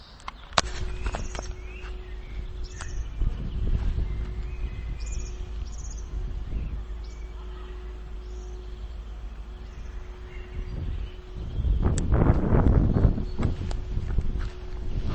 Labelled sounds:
European Serin (Serinus serinus)
- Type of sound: song
- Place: Gmina Kęty (near Kęty), Powiat oświęcimski, Małopolskie, Poland
- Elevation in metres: 280
- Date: 2022-04-22 13:30